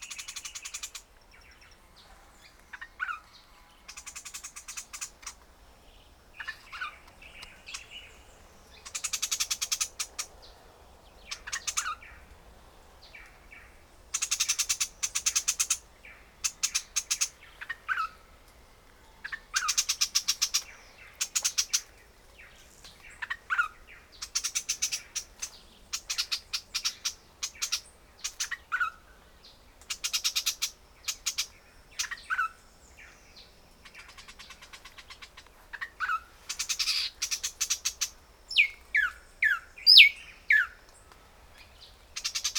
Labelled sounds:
Long-billed Wren (Cantorchilus longirostris)
- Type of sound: call